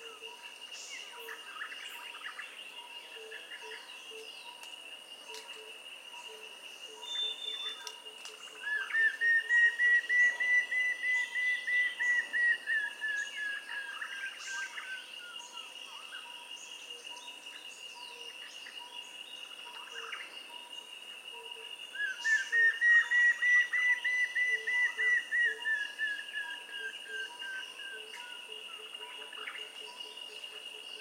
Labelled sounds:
Chocolate-backed Kingfisher (Halcyon badia)
- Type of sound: song